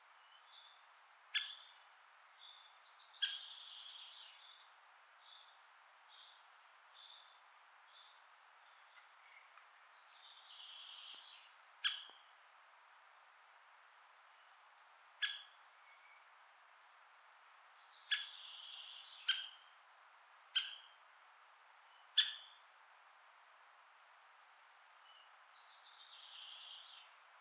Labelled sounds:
White-backed Woodpecker (Dendrocopos leucotos)